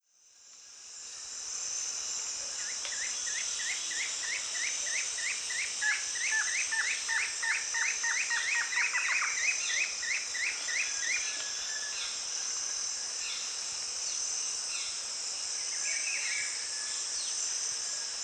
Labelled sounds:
Spotted Puffbird (Bucco tamatia)
- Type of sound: song
- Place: Ramal Pau de Rosa, Manaus, Amazonas, Brazil
- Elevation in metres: 90
- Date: 2019-03-23 08:40